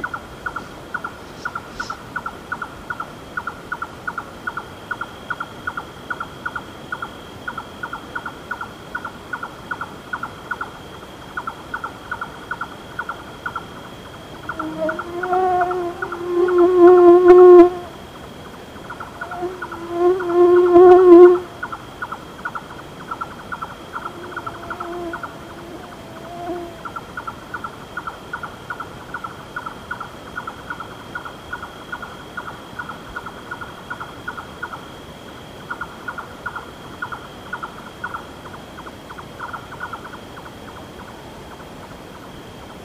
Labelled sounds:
Red-necked Nightjar (Caprimulgus ruficollis)
- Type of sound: song